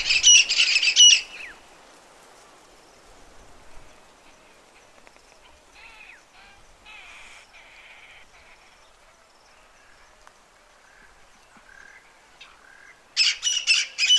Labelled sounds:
Crested Francolin (Ortygornis sephaena)
- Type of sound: call